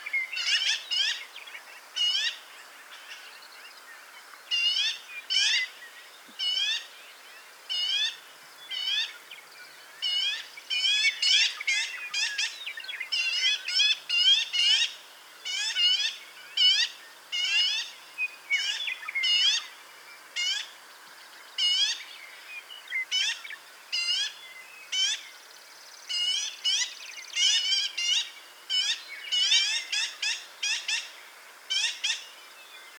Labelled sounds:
Black-billed Magpie (Pica hudsonia)
- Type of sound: call